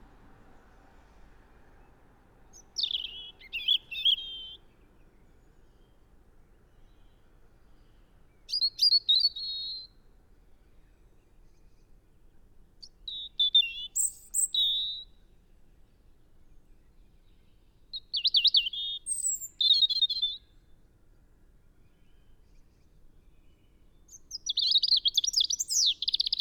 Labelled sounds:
European Robin (Erithacus rubecula)
- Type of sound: song
- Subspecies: melophilus
- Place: Ryedale District (near Helperthorpe), North Yorkshire, England, United Kingdom
- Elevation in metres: 80
- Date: 2019-02-13 06:53